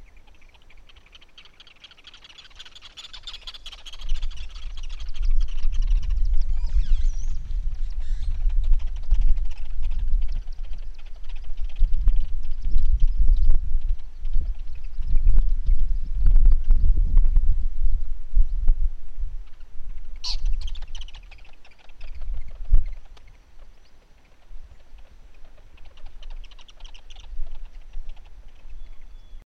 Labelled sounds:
Northern Jacana (Jacana spinosa)
- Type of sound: alarm call